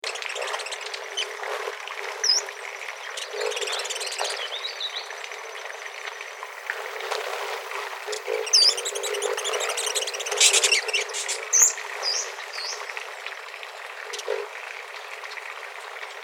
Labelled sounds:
Purple-bibbed Whitetip (Urosticte benjamini)
- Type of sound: flight call
- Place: Distrito Metropolitano de Quito, Pichincha, Ecuador
- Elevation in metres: 1900
- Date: 2014-07-08 10:30